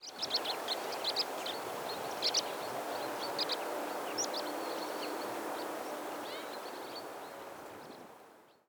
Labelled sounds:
Meadow Pipit (Anthus pratensis)
- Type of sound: flight call
- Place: Kallvik, Helsinki, Uusimaa, Finland
- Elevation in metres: 0
- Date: 2021-09-21 08:10